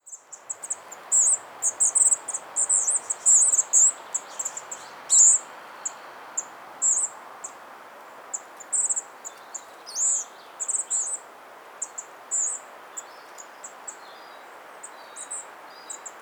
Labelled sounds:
Madeira Firecrest (Regulus madeirensis)
- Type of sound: call
- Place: Madeira, Madeira, Portugal
- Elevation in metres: 1400
- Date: 2016-05-02 08:50